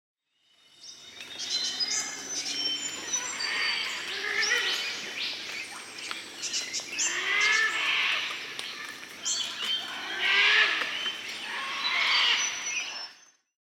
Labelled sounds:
Maned Duck (Chenonetta jubata)
- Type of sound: call
- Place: Royal National Park, New South Wales, Australia
- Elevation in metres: 60
- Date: 2013-04-09 08:30